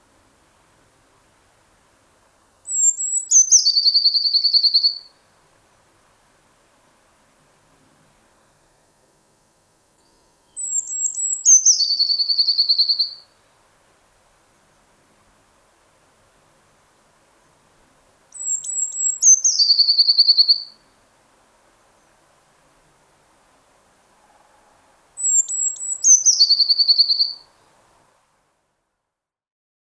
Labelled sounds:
Eurasian Blue Tit (Cyanistes caeruleus)
- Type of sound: song